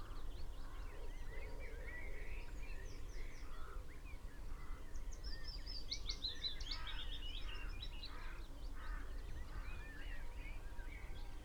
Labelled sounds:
Willow Warbler (Phylloscopus trochilus)
- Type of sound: song